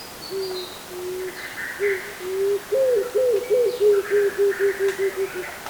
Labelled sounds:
Eastern Bronze-naped Pigeon (Columba delegorguei)
- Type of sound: song
- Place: Suni camp, Chita Forest, southern Udzungwa Scarp, Tanzania
- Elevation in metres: 1502
- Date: 2019-07-10 08:23